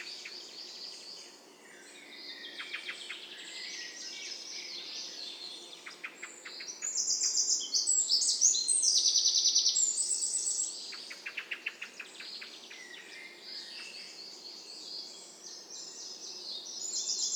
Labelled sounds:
Eurasian Wren (Troglodytes troglodytes)
- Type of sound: song